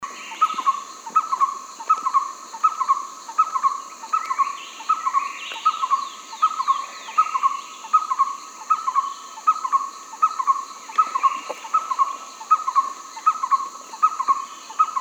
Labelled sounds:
Moustached Barbet (Psilopogon incognitus)
- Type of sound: song
- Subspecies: eurous
- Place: Phou Hi Poun National Bio-Diversity Conservation Area, Bolikhamsai, Laos
- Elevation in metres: 440
- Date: 2013-02-26 07:01
- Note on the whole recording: Subspecies is not clear but is probably euroa